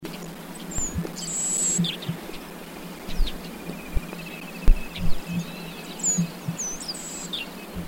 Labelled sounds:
White-browed Blackbird (Leistes superciliaris)
- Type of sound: song
- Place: Garça, São Paulo, Brazil
- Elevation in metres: 650
- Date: 2010-10-30 08:00